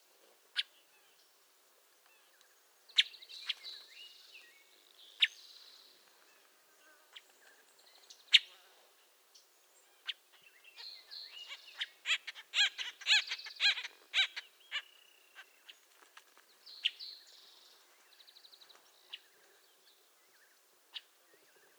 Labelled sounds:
Hepatic Tanager (Piranga hepatica)
- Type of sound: call